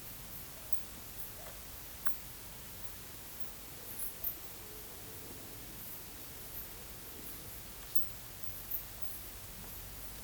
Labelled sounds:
Tawny Owl (Strix aluco)
- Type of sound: song